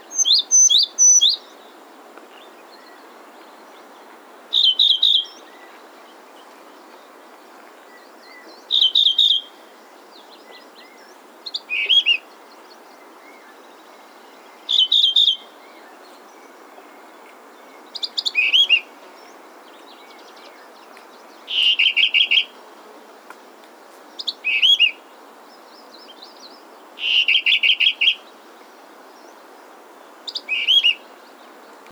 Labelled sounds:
Firethroat (Calliope pectardens)
- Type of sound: song